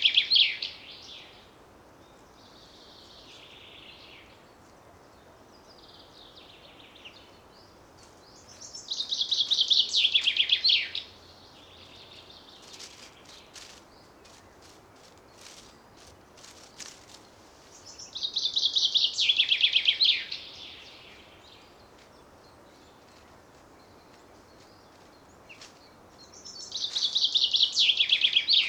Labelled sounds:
Common Chaffinch (Fringilla coelebs)
- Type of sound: song